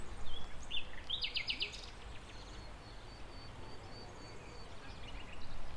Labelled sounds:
Common Nightingale (Luscinia megarhynchos)
- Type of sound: song
- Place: Baix Camp (near Cambrils), Tarragona, Catalunya, Spain
- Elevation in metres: 0
- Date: 2020-06-07 10:30